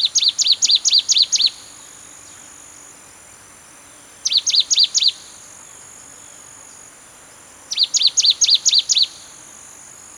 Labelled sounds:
Rufescent Prinia (Prinia rufescens)